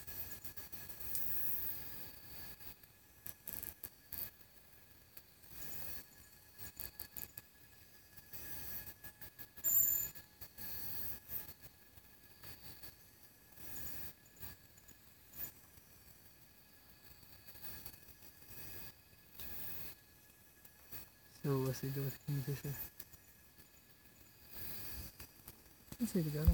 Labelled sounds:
Sulawesi Dwarf Kingfisher (Ceyx fallax)
- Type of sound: call